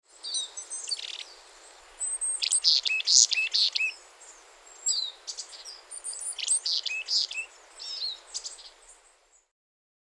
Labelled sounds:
Willow Tit (Poecile montanus)
- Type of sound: call
- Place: Gmina Lipowiec Kościelny (near Lewiczyn), mławski, mazowieckie, Poland
- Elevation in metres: 140
- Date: 2017-03-01 12:30